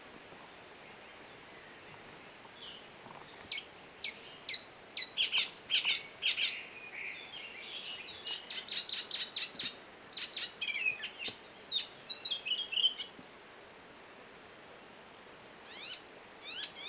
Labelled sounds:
Icterine Warbler (Hippolais icterina)
- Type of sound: song
- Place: Gmina Jemielno (near Osłowice), górowski, Województwo dolnośląskie, Poland
- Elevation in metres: 140
- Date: 2021-06-06 12:24
- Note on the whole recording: Comments: Bird recorded by placing the recorder nearby and leaving it. Recording modifications: No edits. Recorded using Olympus LS-P1. Habitat (inc. vegetation and level): Forest to meadow ecotone. Bird in shrubs. Behaviour: N/A. Sex (with ID cues): N/A. Weather and other conditions: Sunny with almost no wind. Comments on other birds: None